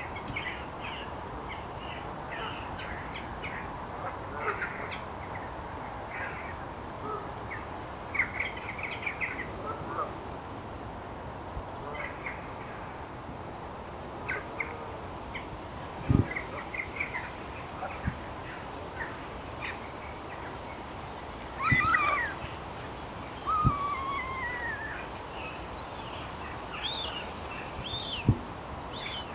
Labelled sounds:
Black-headed Gull (Chroicocephalus ridibundus)
- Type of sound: flight call